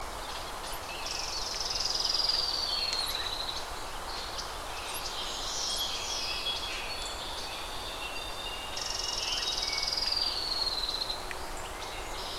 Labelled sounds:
White-striped Woodcreeper (Lepidocolaptes leucogaster)
- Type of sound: song
- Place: Floripondio road, Volcan de Nieve, Jalisco 2400 -, Mexico
- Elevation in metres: 2600
- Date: 2002-03-24 17:15